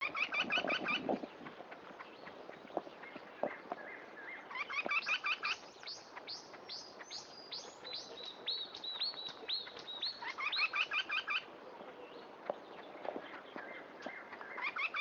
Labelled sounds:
Red-throated Wryneck (Jynx ruficollis)
- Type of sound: call
- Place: Kabete Dam/Githaru River, Nairobi, Kenya
- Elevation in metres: 1800
- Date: 2016-01-24 09:30
- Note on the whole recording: Habitat: scrub/edge of fallow land, some open woodland